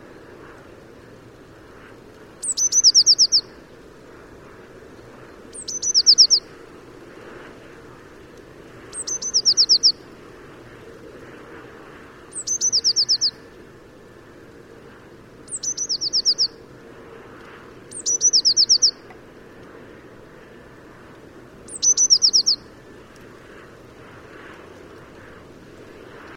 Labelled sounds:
Eurasian Blue Tit (Cyanistes caeruleus)
- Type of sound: song